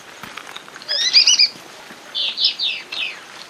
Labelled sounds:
Mouse-colored Tyrannulet (Phaeomyias murina)
- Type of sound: song
- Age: adult
- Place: Botumirim, Minas Gerais, Brazil
- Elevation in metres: 950
- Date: 2020-01-14 8:32
- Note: O canto ao fundo é um mistério!